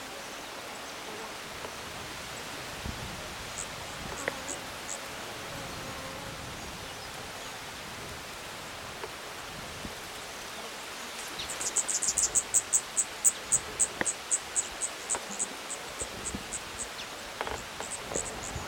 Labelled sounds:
Red-collared Widowbird (Euplectes ardens)
- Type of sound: song
- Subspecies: ardens
- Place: Ussoke (near Cangôma), Londuimbale, Huambo, Angola
- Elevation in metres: 1700
- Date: 2018-05-16 13:30